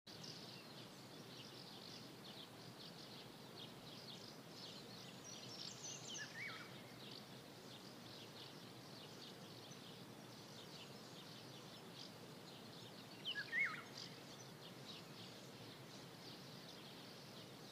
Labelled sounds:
Eurasian Golden Oriole (Oriolus oriolus)
- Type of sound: call, song
- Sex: male
- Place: cerca del pantano de la minilla, sevilla, andalucía, Spain
- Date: 2015-05-21
- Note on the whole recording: Dos machos en un duelo territorial cerca de la presa del pantano. Se movían por varios eucaliptos. Este pantano está rodeado de un buen bosque mediterráneo con acebuches y diferentes quercíneas entremezclado de vez en cuando con algún cortijo o estructura campestre humana. El bosque es de tipo escarpado, con suelo rocoso y con mucho matorral. De vez en cuando también se intercala algún arroyo o regato